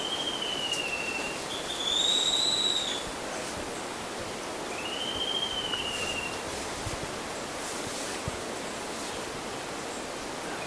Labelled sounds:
Trilling Gnatwren (Ramphocaenus melanurus)
- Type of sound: song